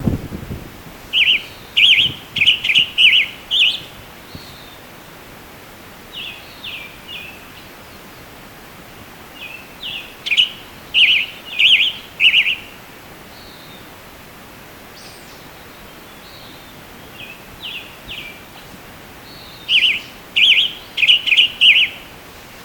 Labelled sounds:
Flame-colored Tanager (Piranga bidentata)
- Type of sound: song
- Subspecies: bidentata
- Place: Miller Canyon, Hereford, Cochise County, Arizona, United States
- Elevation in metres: 1800
- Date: 2020-05-18 07:00